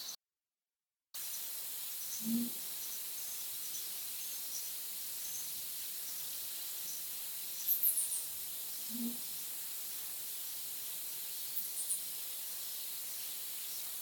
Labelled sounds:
Pel's Fishing Owl (Scotopelia peli)
- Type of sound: song